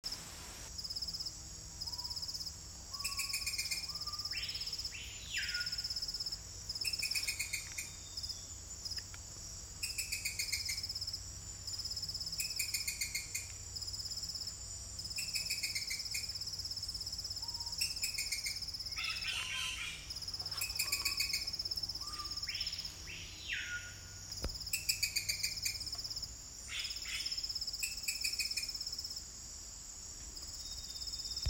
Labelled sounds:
Long-crested Pygmy Tyrant (Lophotriccus eulophotes)
- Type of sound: call
- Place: Centro de Investigación y Conservación de Río Los Amigos (CICRA), Peru
- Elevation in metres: 260
- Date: 2018-05-21 10:30